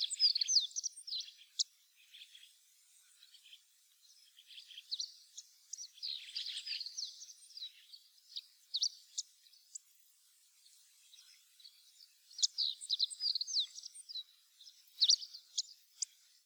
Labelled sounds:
Chestnut-eared Bunting (Emberiza fucata)
- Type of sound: song
- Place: Erimo-chō, Hokkaidō, Japan
- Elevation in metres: 30
- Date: 2015-07-05 12:00